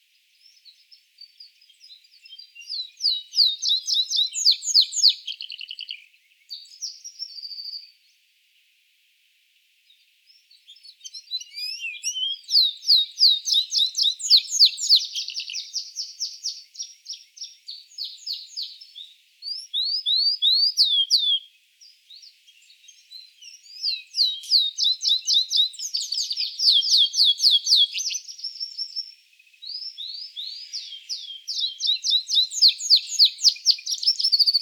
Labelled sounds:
Atlantic Canary (Serinus canaria)
- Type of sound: song